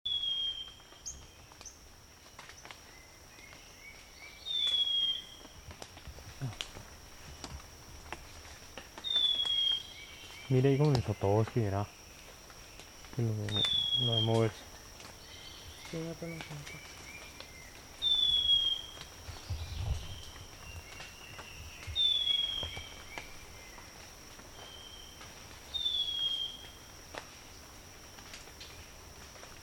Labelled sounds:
Collared Gnatwren (Microbates collaris)
- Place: PNN Chiribiquete, cuñaré, Colombia
- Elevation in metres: 350
- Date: 2000-01-11